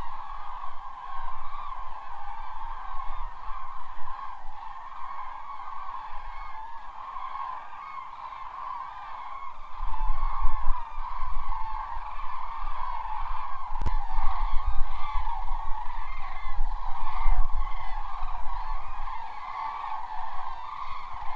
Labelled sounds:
Common Crane (Grus grus)
- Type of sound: call